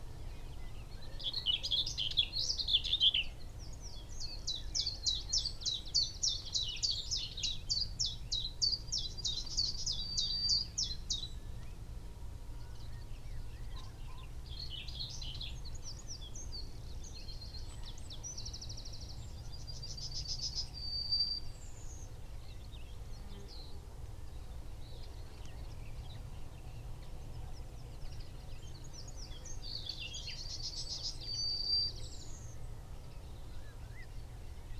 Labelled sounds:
Common Chiffchaff (Phylloscopus collybita)